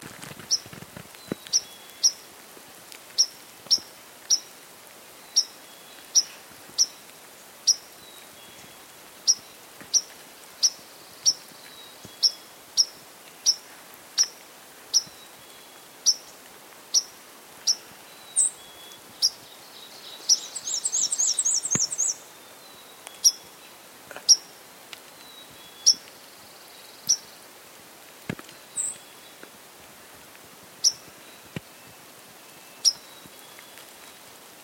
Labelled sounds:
White-throated Sparrow (Zonotrichia albicollis)
- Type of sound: call
- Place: Algonquin Highlands, Haliburton County, Ontario, Canada
- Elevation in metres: 380
- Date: 2016-05-15 06:00
- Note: No notes. I think their is also a Pine Warbler in background...but Chipping sparrow also around